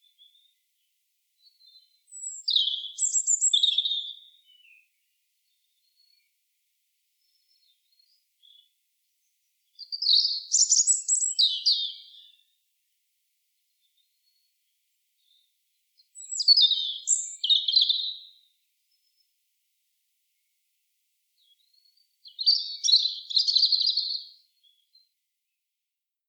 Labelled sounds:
European Robin (Erithacus rubecula)
- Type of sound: song